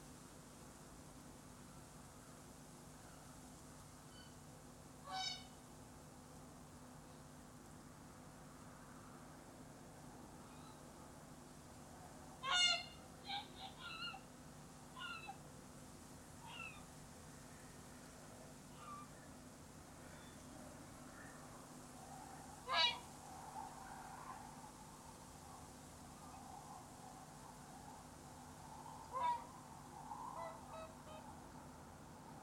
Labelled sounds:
Whooper Swan (Cygnus cygnus)
- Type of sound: nocturnal flight call
- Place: Jarrow, County Durham, Great Britain, United Kingdom
- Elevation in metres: 30
- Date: 2022-10-13 04:02